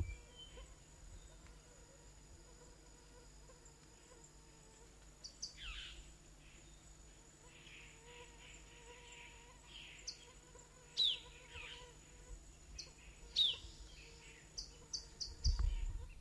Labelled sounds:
Olive-backed Sunbird (Cinnyris jugularis)
- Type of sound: song